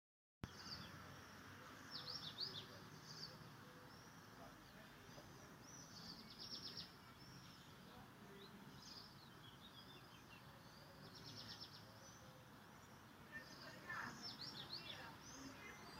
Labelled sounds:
Black Redstart (Phoenicurus ochruros)
- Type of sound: song
- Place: Castel Focognano (Rassina), Provincia di Arezzo, Toscana, Italy
- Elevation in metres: 300
- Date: 2020-06-23